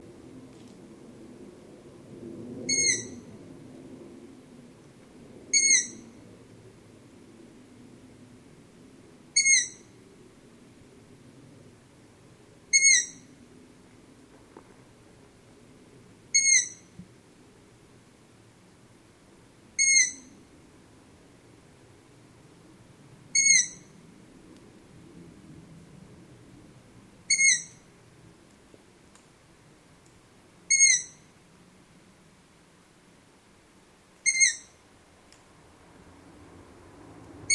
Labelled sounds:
Long-eared Owl (Asio otus)
- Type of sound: begging call
- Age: juvenile
- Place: Lake Hughes Road, Los Angeles County, California, United States
- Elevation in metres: 600
- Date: 2016-05-20 20:17
- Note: Fledgling begging calls recorded about 25 minutes after sunset. There were four fledglings but on this recording it appears that only one was vocalizing. All four birds had fledged. Recorded in thick trees along a riparian corridor with an active creek. Equipment: Sony PCM-M10, Sennheiser ME62, and a Telinga 22 inch parabola. Modifications to the file: None